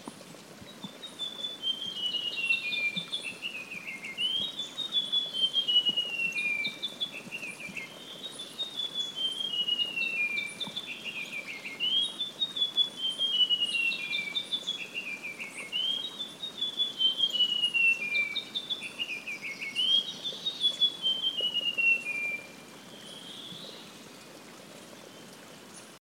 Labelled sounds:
Russet-crowned Warbler (Myiothlypis coronata)
- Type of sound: song